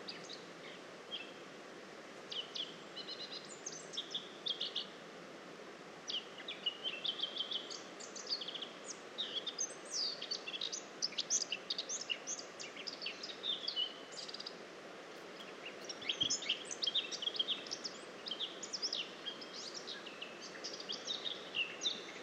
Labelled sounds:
Eurasian Blackcap (Sylvia atricapilla)